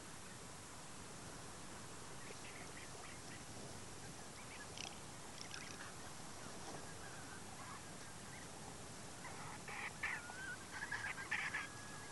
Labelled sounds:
Garganey (Spatula querquedula)
- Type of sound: nocturnal flight call
- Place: Coddstown, Wexford, County Wexford, Ireland
- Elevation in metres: 0
- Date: 2022-05-04 02:00